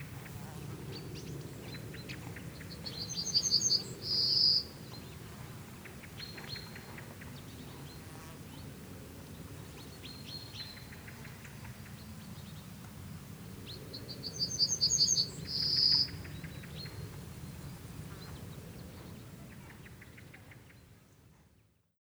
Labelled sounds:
Yellowhammer (Emberiza citrinella)
- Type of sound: song